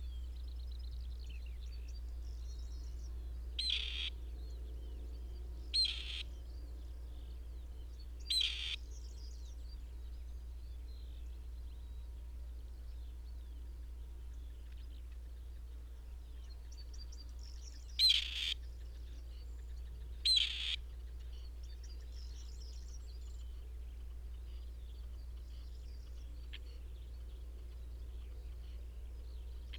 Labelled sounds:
Grey Partridge (Perdix perdix)